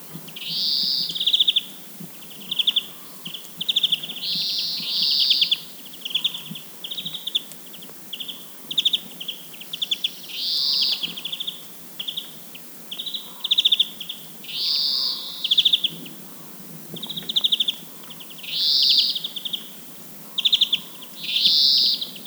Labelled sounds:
European Greenfinch (Chloris chloris)